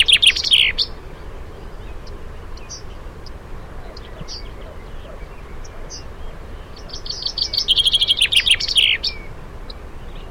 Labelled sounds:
Common Chaffinch (Fringilla coelebs)
- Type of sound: song